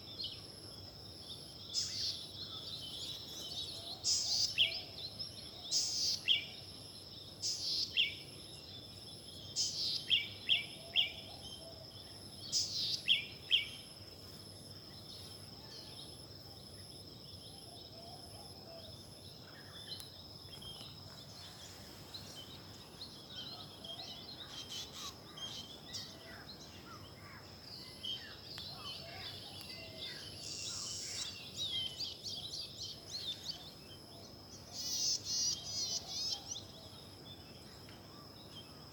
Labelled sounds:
Golden-headed Cisticola (Cisticola exilis)
- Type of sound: song